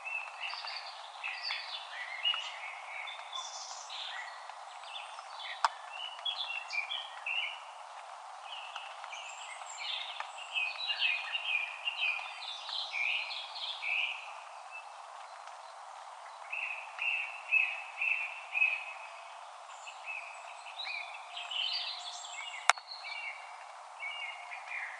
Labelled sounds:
Song Thrush (Turdus philomelos)
- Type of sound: song